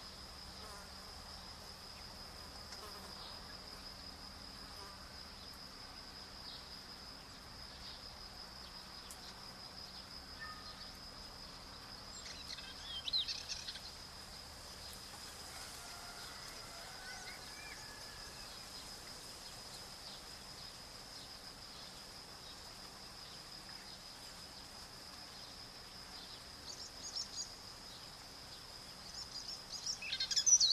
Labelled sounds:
Melodious Warbler (Hippolais polyglotta)
- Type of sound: song